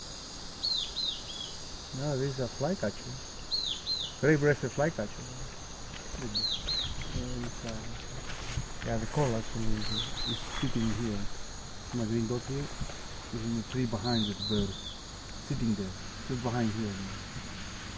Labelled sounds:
Grey-breasted Flycatcher (Lathrotriccus griseipectus)
- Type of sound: call, song
- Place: Reserva Buenaventura (western access track), Piñas, El Oro, Ecuador
- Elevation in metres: 420
- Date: 2020-02-10 17:31